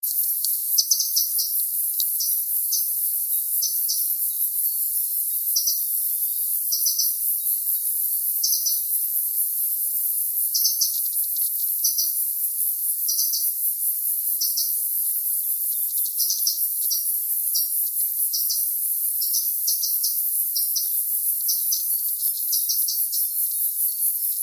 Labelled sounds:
Eurasian Wren (Troglodytes troglodytes)
- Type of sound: alarm call
- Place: Montardon, Pyrénées-Atlantiques, Aquitaine, France
- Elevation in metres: 200
- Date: 2013-07-11 12:30
- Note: At the edge of a brook with bushes. I suppose alert calls. European Robin, adult and nestlings ?